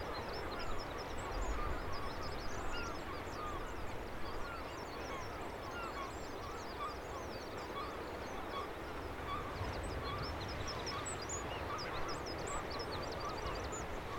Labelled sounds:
European Herring Gull (Larus argentatus)